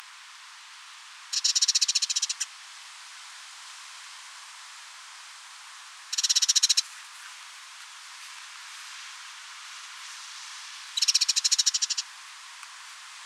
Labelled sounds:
Iago Sparrow (Passer iagoensis)
- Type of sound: call
- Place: Farol de Barril, Tarrafal de São Nicolau, Cape Verde
- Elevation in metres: 0
- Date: 2022-04-13 09:30